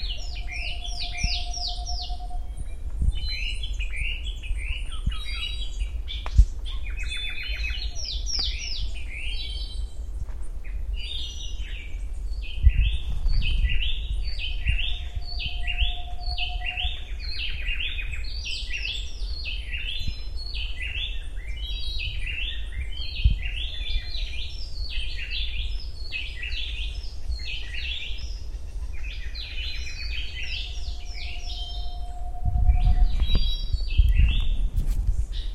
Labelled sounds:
Sepia-brown Wren (Cinnycerthia olivascens)
- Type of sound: song